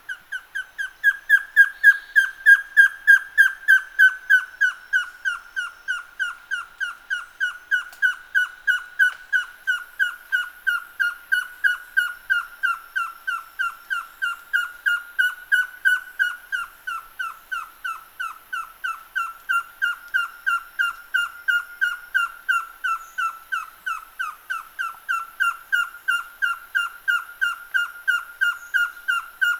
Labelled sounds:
Buff-throated Woodcreeper (Xiphorhynchus guttatus)
- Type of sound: call